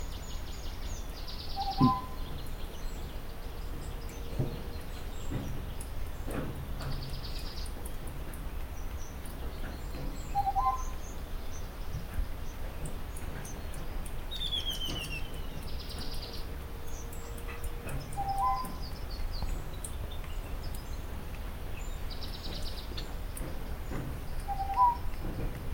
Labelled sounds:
Tropical Boubou (Laniarius major)
- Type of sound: call
- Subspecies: ambiguus
- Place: Castle Lodge Mount Kenya, Kenya
- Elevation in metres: 2100
- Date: 2023-04-04 07:30